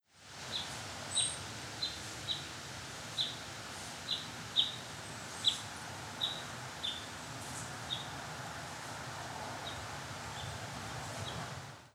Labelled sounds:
Parrot Crossbill (Loxia pytyopsittacus)
- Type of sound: flight call
- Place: Innertavle östra, Umeå Municipality, Västerbottens län, Sweden
- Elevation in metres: 20
- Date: 2022-09-10 16:00